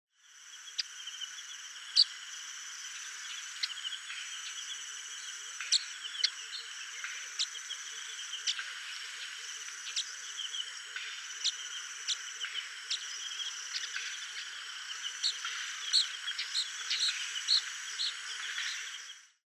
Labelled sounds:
Bronze Mannikin (Spermestes cucullata)
- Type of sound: call
- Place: Wondo Genet, Ethiopia
- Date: 2015-12-17 16:00